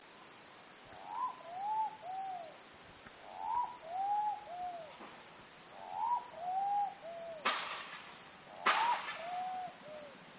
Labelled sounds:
Timor Cuckoo-Dove (Macropygia magna)
- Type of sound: song
- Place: Mount Wasbila, Pantar Island, Indonesia
- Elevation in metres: 400
- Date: 2009-12-11 08:00
- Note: See: Trainor, C. R., Verbelen, P, and Johnstone, R. E. (2012). The avifauna of Alor and Pantar, Lesser Sundas, Indonesia. Forktail – Journal of Asian Ornithology 28: 53-68